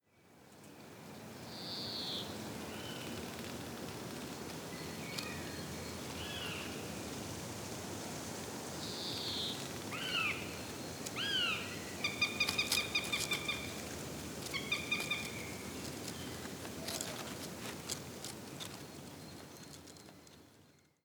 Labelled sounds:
Northern Goshawk (Accipiter gentilis)
- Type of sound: call, chattering call, flight call, wailing call
- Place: Naturpark Stromberg-Heuchelberg, Baden-Württemberg, Germany
- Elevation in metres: 400
- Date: 2020-03-27 16:50
- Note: Unattended recording from frequently used forest track in mixed forest. High-pass filter 75 Hz 48 dB, 400 Hz 6 dB, Volume +5 dB. Equipment: Sony PCM-D100. Extract from XC555698. Not exact location due to conservation. Under the wings of Northern Goshawk - Goshawk calls